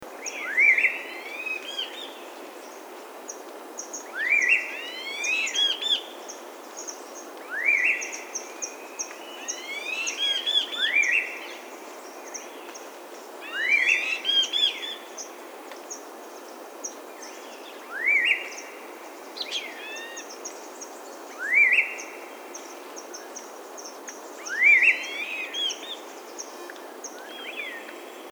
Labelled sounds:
Chestnut-crowned Laughingthrush (Trochalopteron erythrocephalum)
- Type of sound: song
- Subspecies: nigrimentum
- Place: Mishmi Hills nr Muyudia Pass, Arunachal Pradesh, India
- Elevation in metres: 2600
- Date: 2013-04-10 10:15